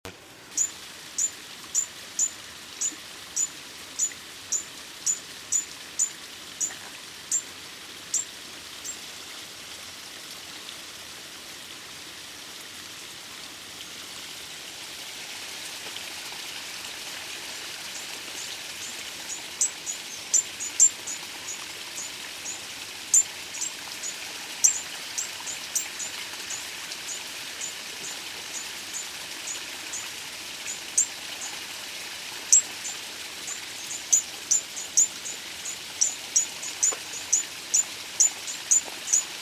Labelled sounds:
Green-crowned Plovercrest (Stephanoxis lalandi)
- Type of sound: song
- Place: Itatiaia National Park. Agulhas Negras road, Brazil
- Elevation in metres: 2370
- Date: 2008-11-14 09:55
- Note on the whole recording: Above Hotel Alsene. Low montane scrub. At lek